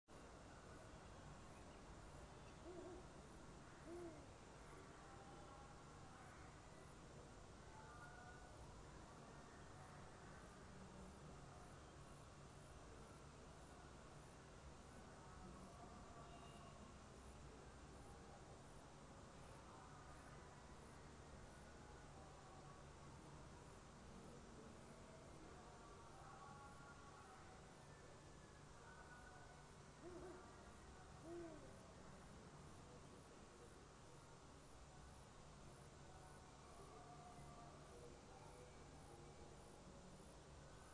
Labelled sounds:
Greyish Eagle-Owl (Bubo cinerascens)
- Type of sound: call
- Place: Freetown, Western Area Urban, Western Area, Sierra Leone
- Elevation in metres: 40
- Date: 2019-11-12 06:00
- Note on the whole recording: Recorded about 40 min. before dawn in a wooded urban setting. I'm guessing it's an owl. The call is a low hoo-hoo hooooo every 20 seconds or so. Need to listen at full volume to hear it